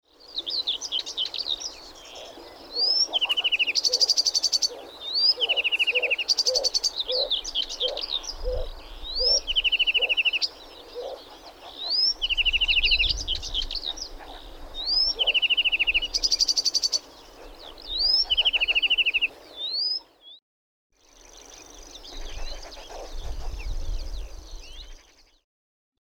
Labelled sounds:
Common Cuckoo (Cuculus canorus)
- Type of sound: call, flight call
- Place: Działdowo (near Kurki), działdowski, warmińsko-mazurskie, Poland
- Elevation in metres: 140
- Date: 2017-05-30 05:30